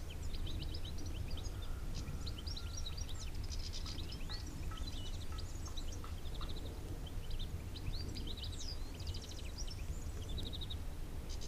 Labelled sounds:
European Goldfinch (Carduelis carduelis)